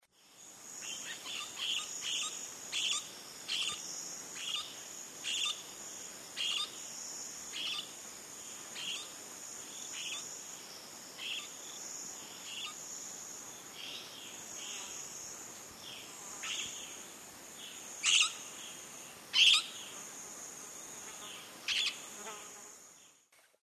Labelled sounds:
White-crowned Parrot (Pionus senilis)
- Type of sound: call
- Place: Bosawas, Nicaragua
- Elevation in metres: 0